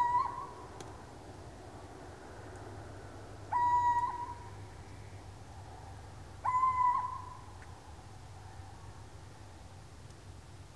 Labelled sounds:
Little Owl (Athene noctua)